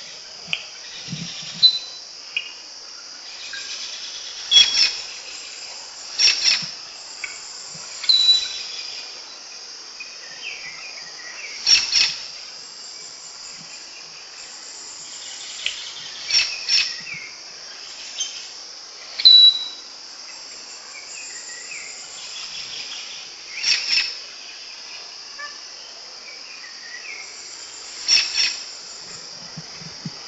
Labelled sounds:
Coleto (Sarcops calvus)
- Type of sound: call